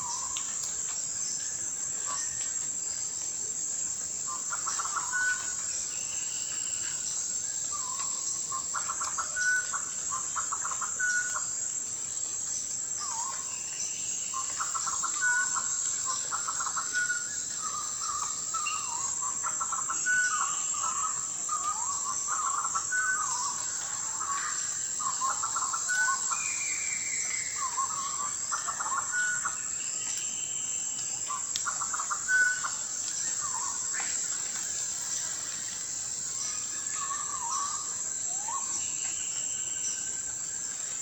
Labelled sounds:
Song Wren (Cyphorhinus phaeocephalus)
- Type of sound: song